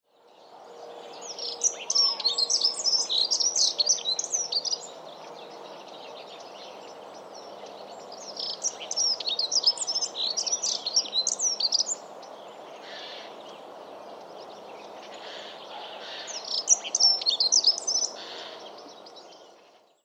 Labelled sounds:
Dunnock (Prunella modularis)
- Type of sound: song
- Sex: male
- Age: adult
- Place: Xinzo, Brión, A Coruña, Galicia, Spain
- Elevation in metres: 100
- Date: 2023-03-05 10:00